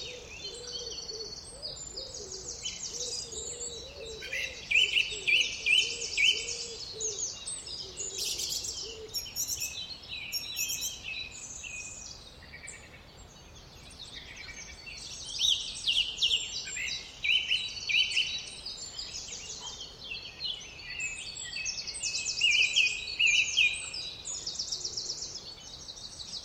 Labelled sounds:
Song Thrush (Turdus philomelos)
- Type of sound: song